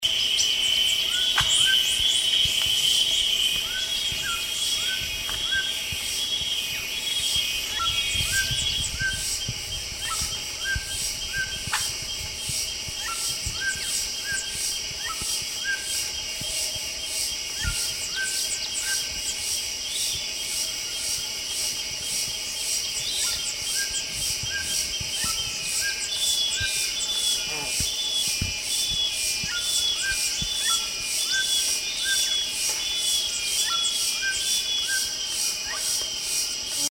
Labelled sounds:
White-throated Toucan (Ramphastos tucanus)
- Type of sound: song
- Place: Colombia Puerto Lopez, Meta, Colombia
- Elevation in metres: 170
- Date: 2013-03-06 09:30